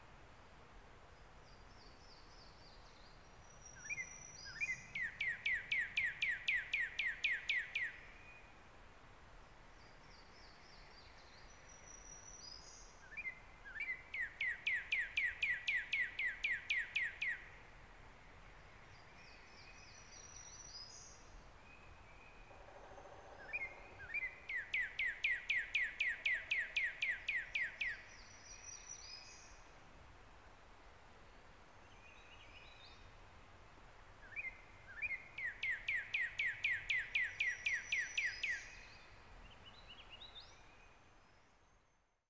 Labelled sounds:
Northern Cardinal (Cardinalis cardinalis)
- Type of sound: song